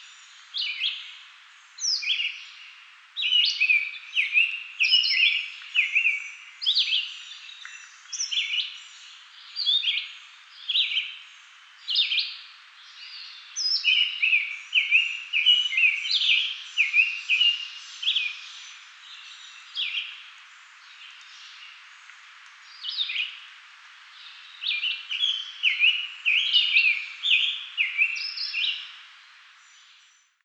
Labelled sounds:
Red-eyed Vireo (Vireo olivaceus)
- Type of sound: song